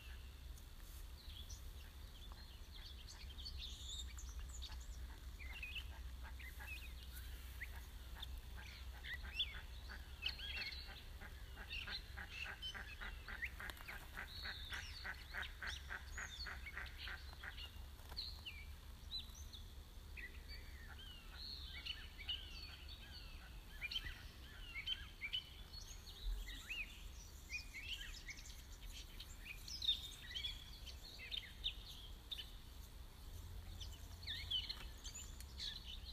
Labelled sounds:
Grey Catbird (Dumetella carolinensis)
- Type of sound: song